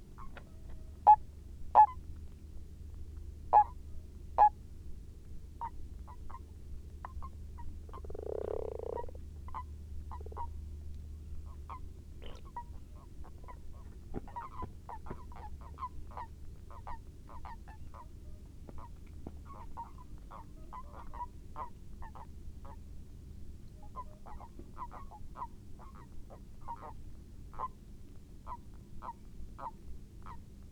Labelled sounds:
Common Toad (Bufo bufo)
- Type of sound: advertisement call